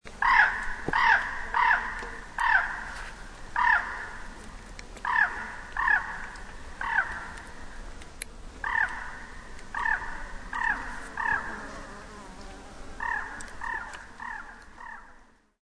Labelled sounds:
Fan-tailed Raven (Corvus rhipidurus)
- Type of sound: flight call
- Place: Dead Sea Region, Be'er Sheva, South District, Israel
- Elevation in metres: -190
- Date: 2016-04-06 17:00